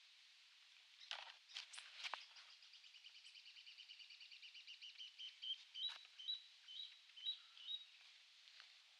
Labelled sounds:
Line-cheeked Spinetail (Cranioleuca antisiensis)
- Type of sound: call
- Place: Las Flores, José Gálvez, Celendín, Cajamarca, Peru
- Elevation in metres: 3125
- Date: 2019-06-30 09:02
- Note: Thesis: Diversity of avifauna of the Humid Montane Scrub of Las Flores, José Gálvez, Celendín, Cajamarca, Peru. Las Flores community, Humid Montane Scrub, Dry season, Clear, seen, naturally vocalized